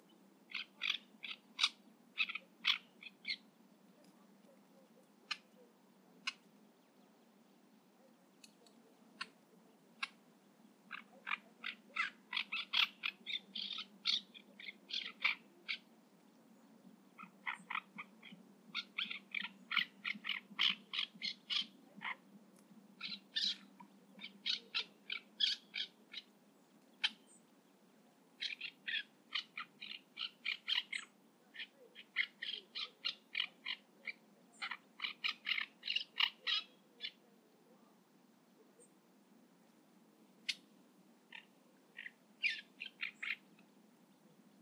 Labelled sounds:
Great Reed Warbler (Acrocephalus arundinaceus)
- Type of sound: call, subsong
- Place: Oder-Spree (near Spreenhagen), Brandenburg, Germany
- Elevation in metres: 40
- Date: 2021-08-08 05:14